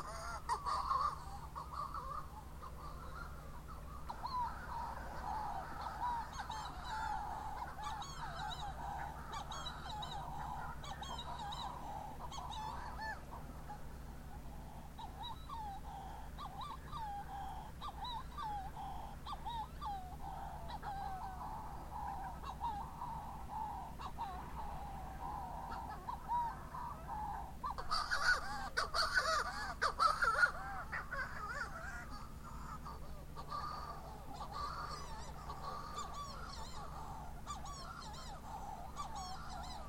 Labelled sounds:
Manx Shearwater (Puffinus puffinus)
- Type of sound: call